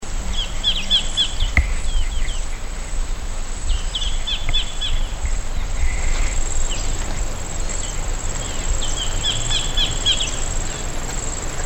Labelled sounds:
Collared Kingfisher (Todiramphus chloris)
- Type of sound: call
- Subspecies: teraokai
- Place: Ngarmeduu Bay Conservation Area, Koror, Palau
- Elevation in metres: 0